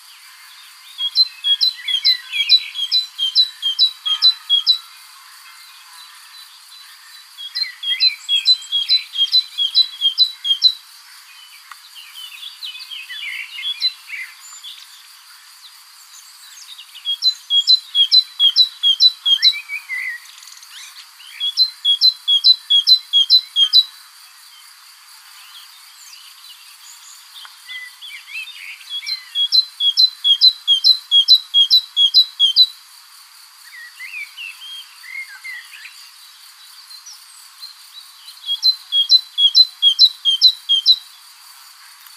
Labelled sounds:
Great Tit (Parus major)
- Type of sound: Turdus merula, song
- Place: Pyrénées National Park (near Bilhères), Pyrénées-Atlantiques, Aquitaine, France
- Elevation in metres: 850
- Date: 2013-06-12 09:30